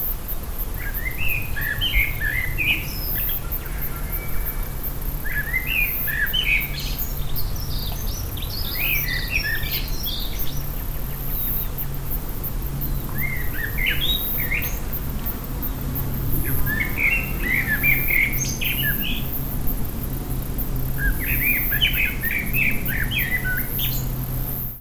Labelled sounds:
Common Blackbird (Turdus merula)
- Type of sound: song